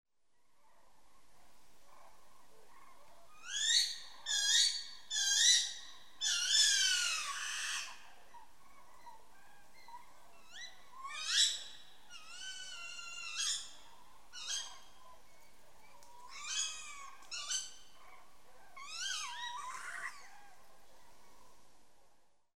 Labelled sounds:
Tawny Owl (Strix aluco)
- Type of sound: call
- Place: Akcja Siemianowka Bird Ringing Station (near Siemianowka), Podlaskie Voivodeship, Poland
- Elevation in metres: 150
- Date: 2020-10-04 18:30